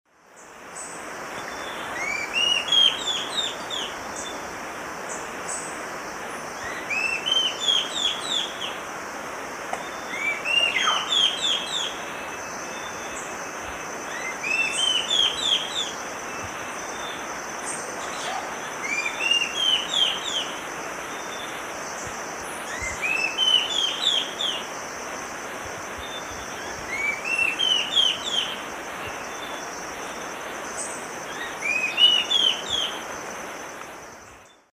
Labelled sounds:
Olivaceous Woodcreeper (Sittasomus griseicapillus)
- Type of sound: song
- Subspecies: amazonus
- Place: Napo: km 35 Narupa-Loreto road, Ecuador
- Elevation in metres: 1080
- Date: 1997-01-18